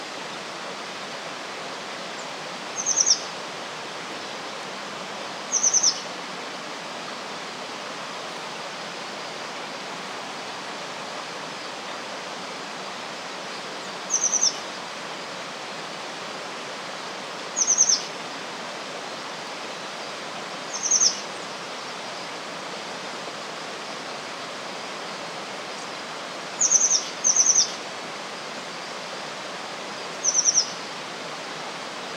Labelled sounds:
Oak Titmouse (Baeolophus inornatus)
- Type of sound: song
- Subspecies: inornatus
- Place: Sherman Pass Road/Road 22S12 junction, Sierra Nevada, Tulare County, California, United States
- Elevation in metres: 1800
- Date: 2017-09-15 07:30